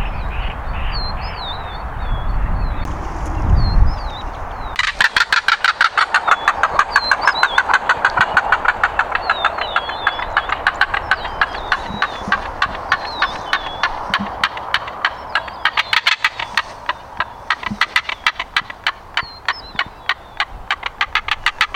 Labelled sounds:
Northern Black Korhaan (Afrotis afraoides)